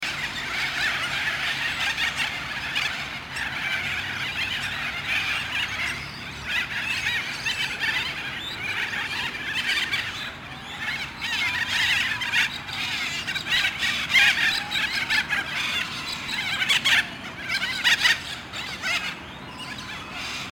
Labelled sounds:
Long-billed Corella (Cacatua tenuirostris)
- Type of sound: call
- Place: Adelaide, South Australia, Australia
- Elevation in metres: 50
- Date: 2012-05-28 11:00
- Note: A large flock of birds calling, some of them flying